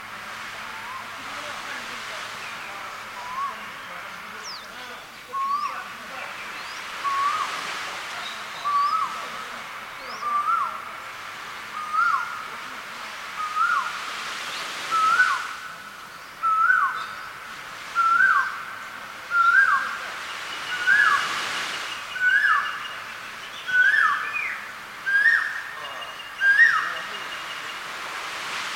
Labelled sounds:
Asian Koel (Eudynamys scolopaceus)
- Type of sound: song
- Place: Penang Island (near Tanjung Bungah), Pulau Pinang, Malaysia
- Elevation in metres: 10
- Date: 2020-02-11 10:30